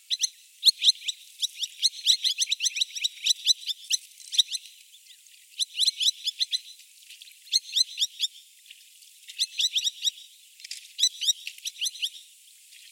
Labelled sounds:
Madagascar Pratincole (Glareola ocularis)